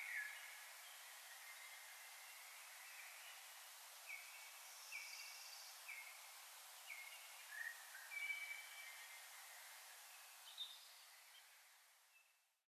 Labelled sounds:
Common Blackbird (Turdus merula)
- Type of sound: song